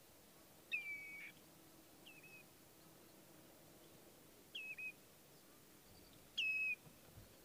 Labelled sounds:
Common Redshank (Tringa totanus)
- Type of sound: flight call
- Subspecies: totanus
- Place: Benschop, Oudewater, Utrecht, Netherlands
- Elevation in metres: 0
- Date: 2020-07-12 19:30